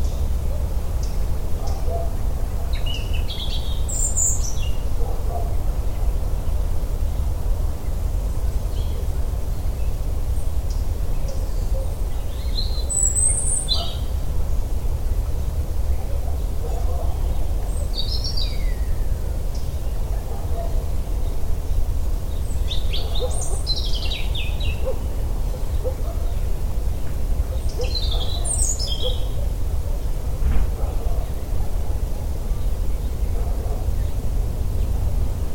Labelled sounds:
European Robin (Erithacus rubecula)
- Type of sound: song